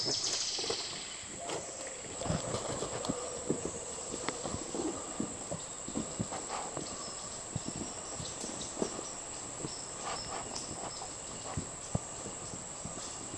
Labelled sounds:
Sao Tome Weaver (Ploceus sanctithomae)
- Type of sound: call
- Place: Caué, São Tomé, Sao Tome
- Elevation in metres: 480
- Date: 2018-01-17 09:30
- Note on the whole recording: An unusual sibilant call for a weaver, and they were quite vocal in the forest here in Obo NP